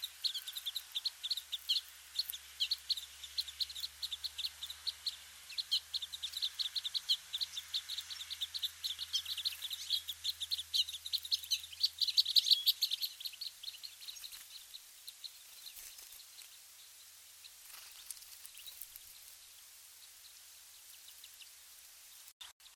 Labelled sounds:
Red Crossbill (Loxia curvirostra)